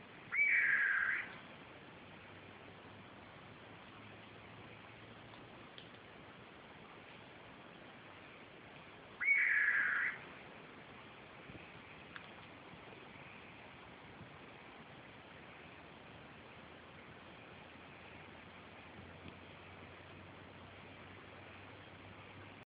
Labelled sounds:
Sri Lanka Frogmouth (Batrachostomus moniliger)
- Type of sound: call